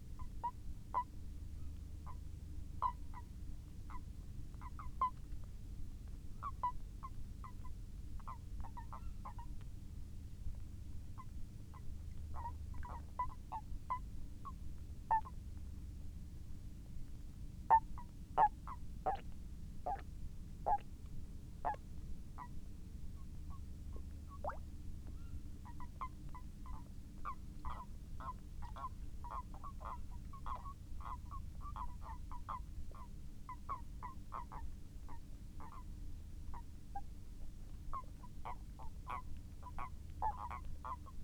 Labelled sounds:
Common Toad (Bufo bufo)
- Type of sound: advertisement call